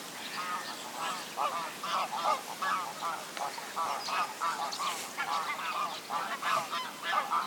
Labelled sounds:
Greylag Goose (Anser anser)
- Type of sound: call
- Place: Arrondissement de Cherbourg (near Sainte-Marie-du-Mont), Manche, Normandy, France
- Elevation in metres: 0
- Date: 2021-12-12 11:30